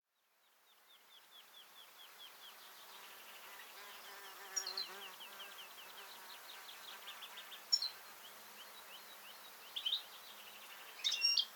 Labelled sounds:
European Goldfinch (Carduelis carduelis)
- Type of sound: call
- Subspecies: parva
- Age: adult
- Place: Valle del Guadiato (near Villaviciosa de Córdoba), Córdoba, Andalucía, Spain
- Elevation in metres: 320
- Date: 2022-05-26
- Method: in the hand